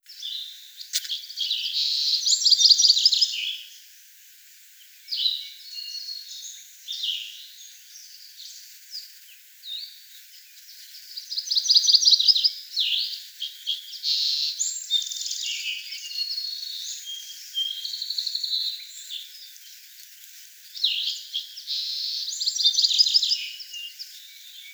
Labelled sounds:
MacGillivray's Warbler (Geothlypis tolmiei)
- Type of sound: song
- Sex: male
- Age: adult
- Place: Elk Creek Lane Bridge, Gravelford, Coos County, Oregon, United States
- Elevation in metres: 20
- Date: 2021-04-27 10:11